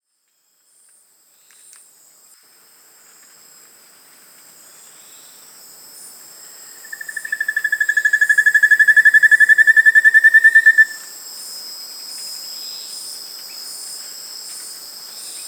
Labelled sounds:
Black-headed Antthrush (Formicarius nigricapillus)
- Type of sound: song
- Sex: male
- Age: adult
- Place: Sendero de El Valle, Colombia
- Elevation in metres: 20
- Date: 2022-07-21 10:53